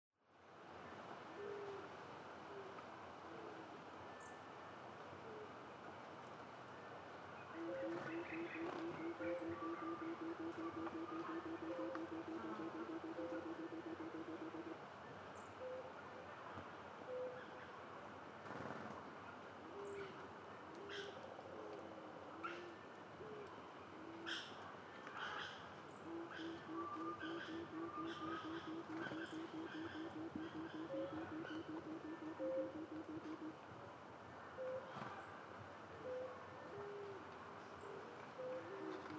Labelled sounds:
Black-girdled Barbet (Capito dayi)
- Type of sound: song
- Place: Sinop, Mato Grosso, Brazil
- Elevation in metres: 360
- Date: 2016-08-02 17:00